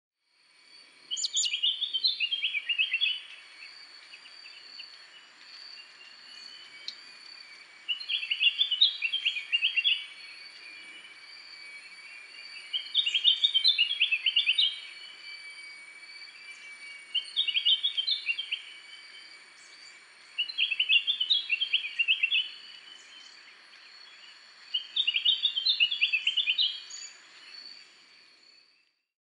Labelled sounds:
Spectacled Bulbul (Ixodia erythropthalmos)
- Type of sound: song
- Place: River trail. Taman Negara, Pahang, Malaysia
- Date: 2014-05-31 17:00